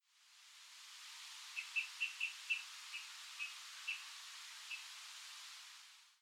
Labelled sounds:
Water Rail (Rallus aquaticus)
- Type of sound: nocturnal flight call
- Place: Lunteren, Ede, Gelderland, Netherlands
- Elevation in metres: 10
- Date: 2020-03-15 22:30